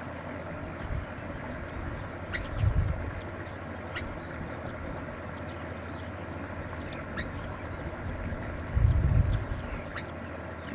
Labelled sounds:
White-breasted Waterhen (Amaurornis phoenicurus)
- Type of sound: call